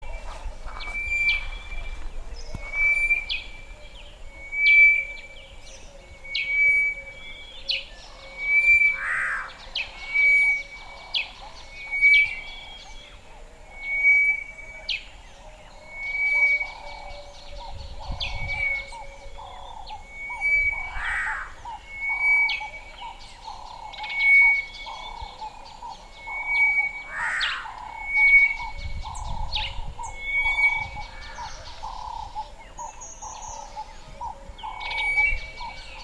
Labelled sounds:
Tropical Boubou (Laniarius major)
- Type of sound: call
- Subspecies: mossambicus
- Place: Save Valley Conservancy, Zimbabwe
- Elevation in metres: 550
- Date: 2013-03-27 07:20